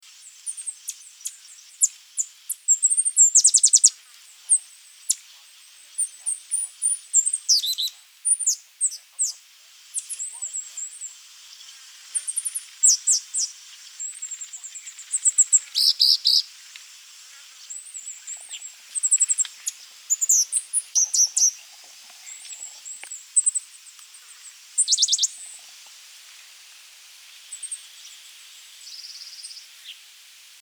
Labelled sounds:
Striated Grasswren (Amytornis striatus)
- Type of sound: song
- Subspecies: striatus
- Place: Victoria; Hatta-Kulkyne National Park, N, Australia
- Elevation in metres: 50
- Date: 2015-10-20 11:15
- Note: Same bird as XC407687